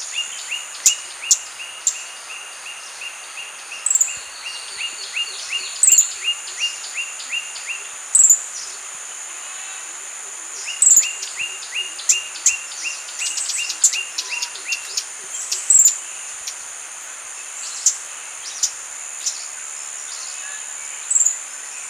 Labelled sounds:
Pale-billed Flowerpecker (Dicaeum erythrorhynchos)